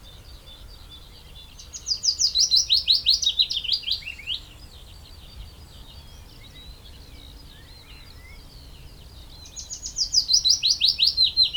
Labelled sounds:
Willow Warbler (Phylloscopus trochilus)
- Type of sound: song